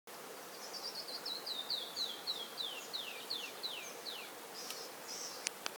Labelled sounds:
Canyon Wren (Catherpes mexicanus)
- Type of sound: song
- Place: Gibraltar Rock, Bill Williams River NWR, Mohave, Arizona, United States
- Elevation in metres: 150
- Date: 2013-06-19 08:15